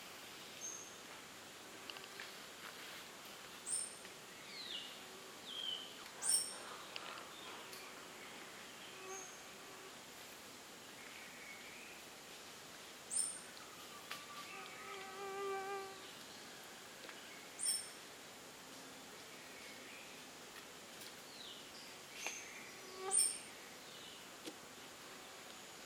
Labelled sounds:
Blacksmith Thrush (Turdus subalaris)
- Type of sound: call
- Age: adult
- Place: Taquaral de Goiás, Taquaral de Goiás, Goiás, Brazil
- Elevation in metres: 750
- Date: 2022-09-12 8:11